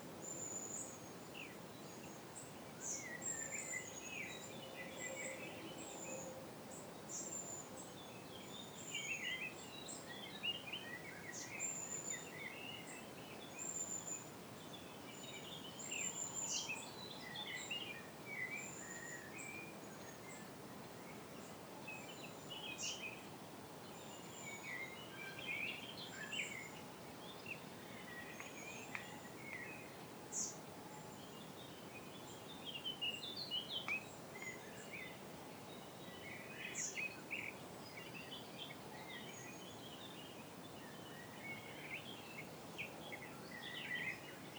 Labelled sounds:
Spotted Flycatcher (Muscicapa striata)